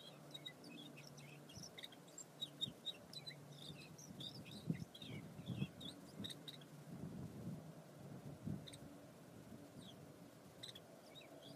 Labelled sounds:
Lapland Longspur (Calcarius lapponicus)
- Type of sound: song